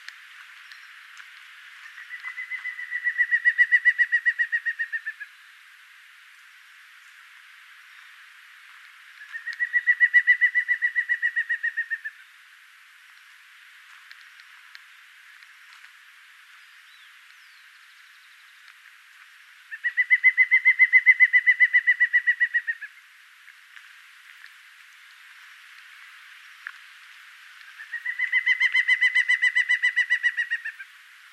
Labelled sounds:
Koepcke's Screech Owl (Megascops koepckeae)
- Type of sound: song
- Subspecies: hockingi
- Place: Apalla-Andmarca road, Junín About 4 km from Apalla, Peru
- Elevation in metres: 3200
- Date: 2015-06-04 20:30